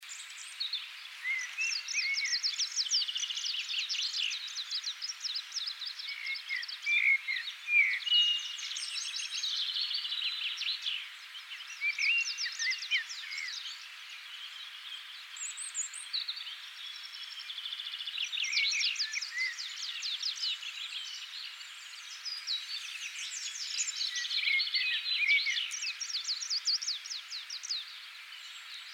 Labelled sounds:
Greenish Warbler (Phylloscopus trochiloides)
- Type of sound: song
- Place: Gmina Bystrzyca Kłodzka, Powiat kłodzki, Dolnośląskie, Poland
- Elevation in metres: 1200
- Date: 2020-06-13 07:00